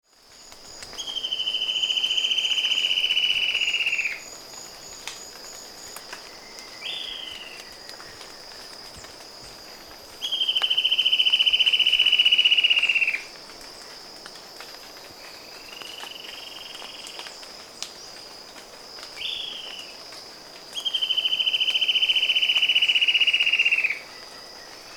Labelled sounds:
White-browed Antbird (Myrmoborus leucophrys)
- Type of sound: call, song
- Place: Papaïchton, Abattis Kottica, French Guiana
- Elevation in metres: 50
- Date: 2011-09-13